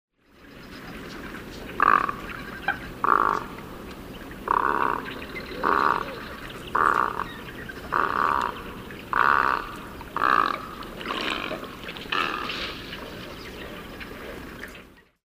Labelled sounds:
Great Egret (Ardea alba)
- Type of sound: flight call
- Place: north end of Garst Rd, Calipatria, Imperial County, California, United States
- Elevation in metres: -70
- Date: 2018-01-30 14:04